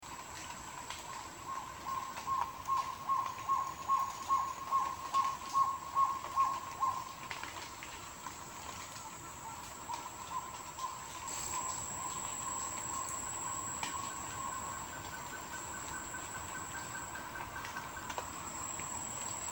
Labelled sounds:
Guianan Trogon (Trogon violaceus)
- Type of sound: song
- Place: Cantá, Roraima, Brazil
- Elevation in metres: 80
- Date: 2022-01-12 13:25